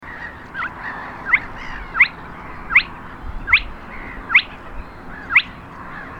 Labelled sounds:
Spotted Crake (Porzana porzana)
- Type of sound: song
- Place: Ostvorpommern (near Murchin), Mecklenburg-Vorpommern, Germany
- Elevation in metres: 0
- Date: 2016-06-03 22:30